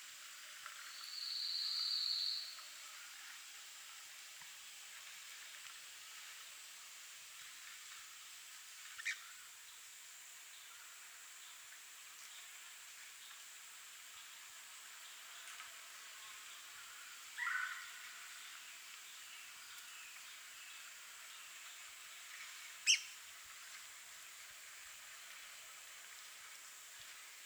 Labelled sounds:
Red-cockaded Woodpecker (Leuconotopicus borealis)